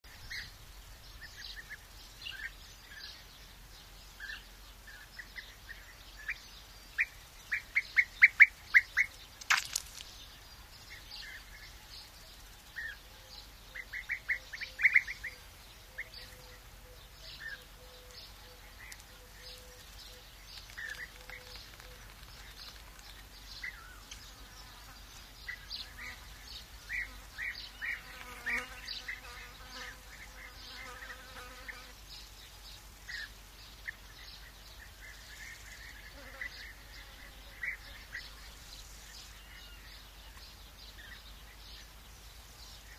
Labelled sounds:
European Bee-eater (Merops apiaster)
- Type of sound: call, flight call
- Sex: female, male
- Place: bollullos par del condado, huelva, andalucía, Spain
- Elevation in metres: 100
- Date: 2017-05-14
- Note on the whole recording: Parte 2 de 2. Pequeña colonia de abejarucos grabada en un talud arenoso. Ya a esa hora hacía calor y se escucha el canto de algunos saltamontes